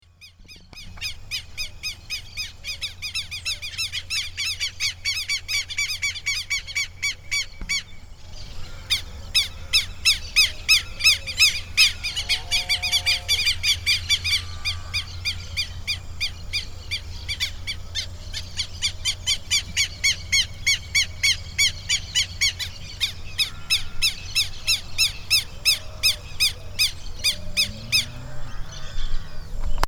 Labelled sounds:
Southern Lapwing (Vanellus chilensis)
- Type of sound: call
- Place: Birigui, Sao Paulo state, Brazil
- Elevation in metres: 390
- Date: 2008-02-02 18:15